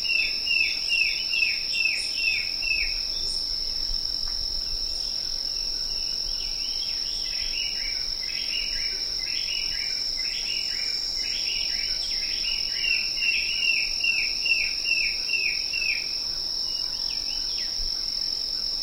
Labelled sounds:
Blue-lored Antbird (Percnostola immaculata)
- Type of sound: song